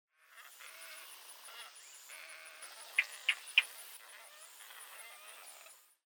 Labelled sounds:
Least Bittern (Ixobrychus exilis)
- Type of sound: flight call
- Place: Viera Wetlands, Florida, United States
- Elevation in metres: 10
- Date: 2013-06-24 09:08
- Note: called as it flew out of marsh vegetation